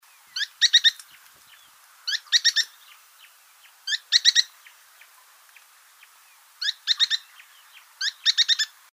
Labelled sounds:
Spix's Spinetail (Synallaxis spixi)
- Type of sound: song
- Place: Ibicoara, Chapada Diamantina, Bahia, Brazil
- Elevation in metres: 550
- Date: 2011-08-12